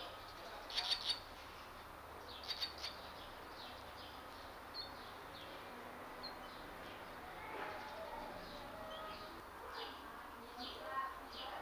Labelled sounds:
Barn Swallow (Hirundo rustica)
- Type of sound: begging call